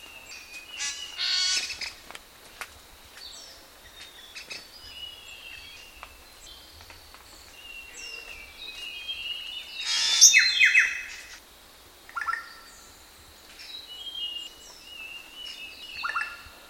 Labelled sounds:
Sulawesi Drongo (Dicrurus montanus)
- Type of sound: call
- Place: Lore Lindu National Park, Sulawesi, Indonesia
- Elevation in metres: 1900
- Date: 2013-09-29 11:00